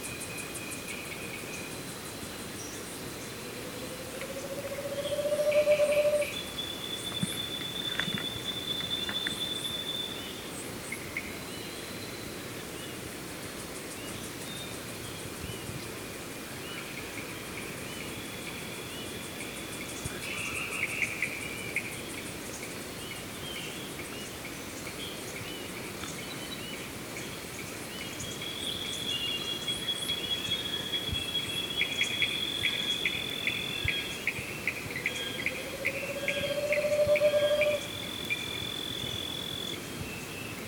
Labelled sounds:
Scaled Antpitta (Grallaria guatimalensis)
- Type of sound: song